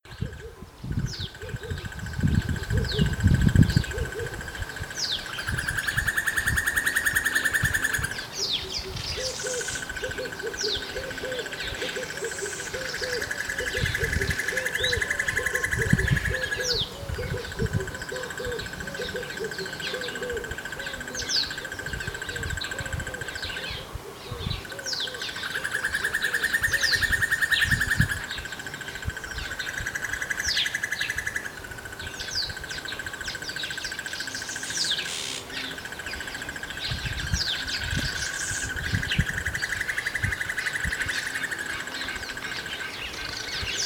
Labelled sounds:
Crested Barbet (Trachyphonus vaillantii)
- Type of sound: call
- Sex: female, male
- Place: Cradock, Stormberg District, Eastern Cape, South Africa
- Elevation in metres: 1000
- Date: 2015-08-01 08:00
- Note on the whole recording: A trio of Crested Barbets (one male, two females) calling in response to our use of playback. This is a rare bird in the Eastern Cape province of South Africa. They are resident within a garden on the farm at which they were seen